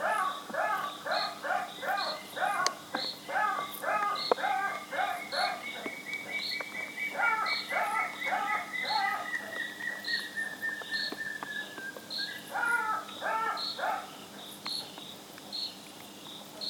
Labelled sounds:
Spotted Thick-knee (Burhinus capensis)
- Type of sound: song
- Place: Benfontijn Gamereserve, Lejweleputswa, Free State, South Africa
- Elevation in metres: 1200
- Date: 2013-01-21 21:00